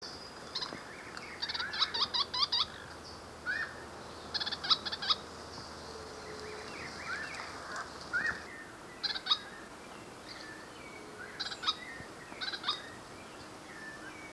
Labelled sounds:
Rufous-capped Spinetail (Synallaxis ruficapilla)
- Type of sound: call
- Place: Passo do Ricardo, Rio Piratini - Pedro Osório, Rio Grande do Sul, Brazil
- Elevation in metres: 0
- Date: 2008-10-27 11:00